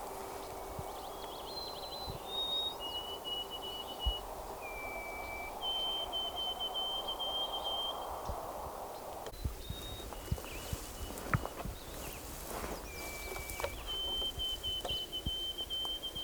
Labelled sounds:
White-throated Sparrow (Zonotrichia albicollis)
- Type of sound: song